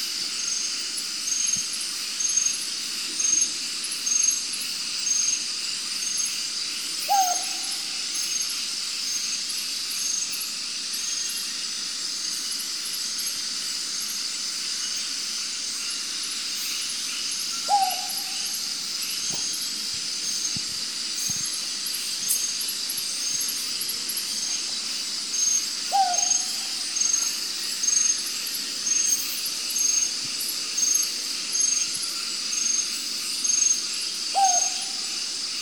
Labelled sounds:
Sunda Scops Owl (Otus lempiji)
- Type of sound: song